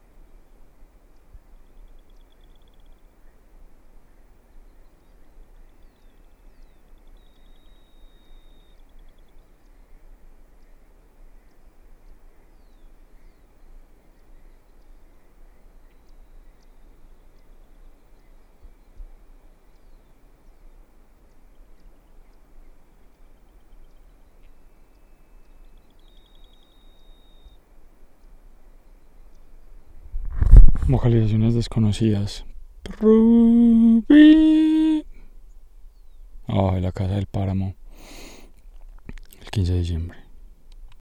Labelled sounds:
Paramo Seedeater (Catamenia homochroa)
- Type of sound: song